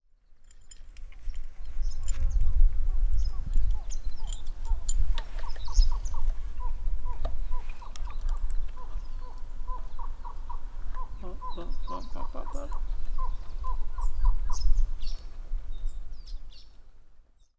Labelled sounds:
Arabian Partridge (Alectoris melanocephala)
- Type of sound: call
- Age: adult
- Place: Al Soudah Waterfall, Saudi Arabia
- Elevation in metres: 2600
- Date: 2022-08-17 08:30
- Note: Distant calls of bird, not seen, on rocky slopes above path